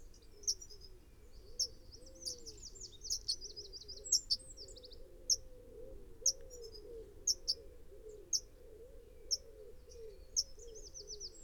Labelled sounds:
Yellowhammer (Emberiza citrinella)
- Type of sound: call